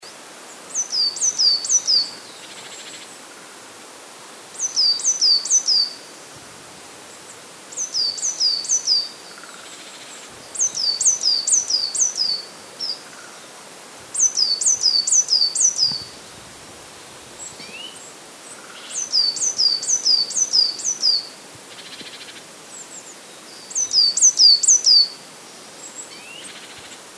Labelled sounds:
Great Tit (Parus major)
- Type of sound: song
- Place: United Kingdom Beacon Hill, Northumberland, United Kingdom
- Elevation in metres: 184
- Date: 2011-02-08 08:30